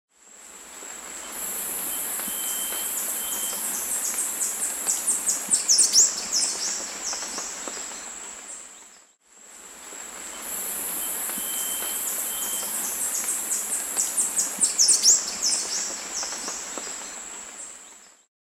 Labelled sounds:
Scarlet-browed Tanager (Heterospingus xanthopygius)
- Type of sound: song, agitated song in flight
- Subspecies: berliozi
- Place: Esmeraldas: Playa de Oro, village and vicinity, Río Santiago, Ecuador
- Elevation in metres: 250